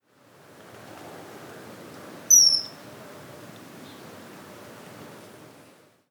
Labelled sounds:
Common Kingfisher (Alcedo atthis)
- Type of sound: flight call
- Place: Santiago (near Tavira), Tavira, Faro, Portugal
- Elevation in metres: 10
- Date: 2019-09-19 10:33